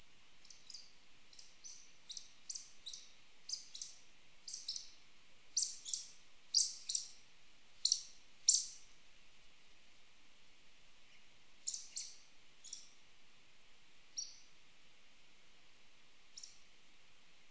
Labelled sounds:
Eurasian Woodcock (Scolopax rusticola)
- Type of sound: flight call
- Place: Bieszczady Mountains, Poland
- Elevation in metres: 850
- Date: 2020-04-19 21:15